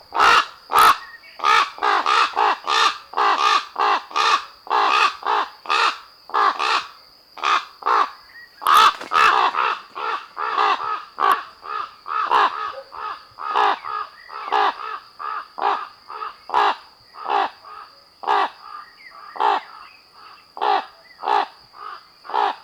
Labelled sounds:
Northern Raven (Corvus corax)
- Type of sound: call
- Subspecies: corax
- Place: Zotikiantkari, Mtskheta-Mtianeti, Georgia
- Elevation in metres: 900
- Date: 2019-06-01 19:30
- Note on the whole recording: calls of two birds; at first both perched in a tree, then one bird taking off, later the other as well, then both birds calling and flying around in circles